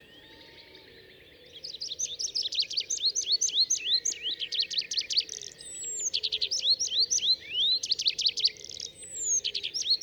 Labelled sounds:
Tree Pipit (Anthus trivialis)
- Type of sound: song
- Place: Harwood Forest, Northumberland, England, United Kingdom
- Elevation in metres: 280
- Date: 2011-04-22 08:00